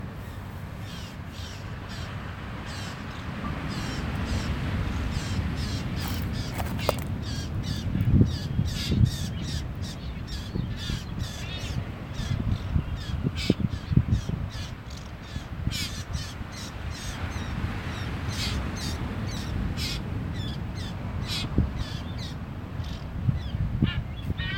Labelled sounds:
Espanola Mockingbird (Mimus macdonaldi)
- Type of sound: call
- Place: Espanola, Galápagos Islands, Ecuador
- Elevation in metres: 10
- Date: 2018-11-10 08:30